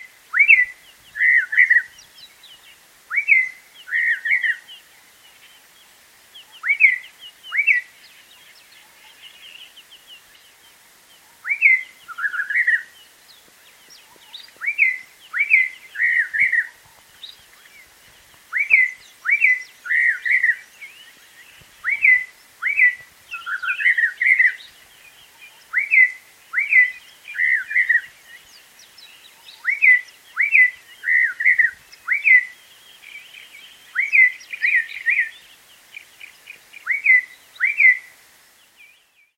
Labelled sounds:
Chorister Robin-Chat (Cossypha dichroa)